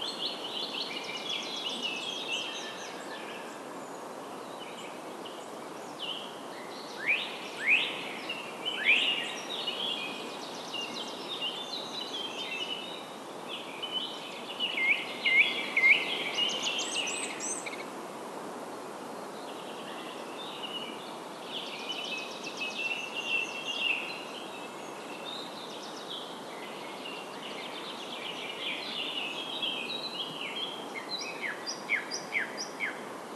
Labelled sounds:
Song Thrush (Turdus philomelos)
- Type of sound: song